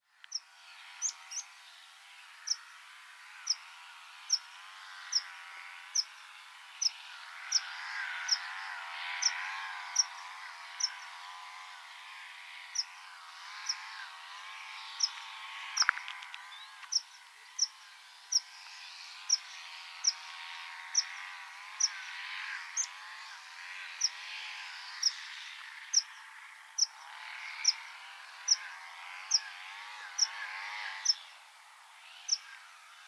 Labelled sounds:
Meadow Pipit (Anthus pratensis)
- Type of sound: alarm call, call
- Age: adult
- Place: Rosapenna, Ireland
- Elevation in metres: 10
- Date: 2020-07-09 08:00
- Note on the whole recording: Agitated and then flight calls from bird perched on roadside sign. High pass filter (12db; 2000Hz) applied to reduce effect of distant strimmer